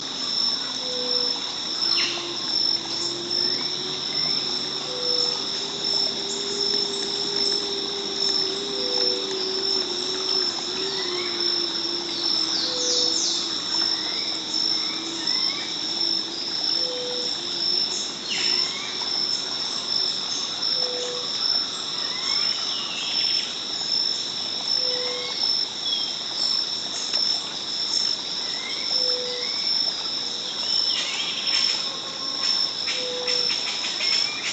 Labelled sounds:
Grey-fronted Dove (Leptotila rufaxilla)
- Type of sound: song
- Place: Santa María, Boyacá, Colombia
- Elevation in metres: 750
- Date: 2016-04-24 07:50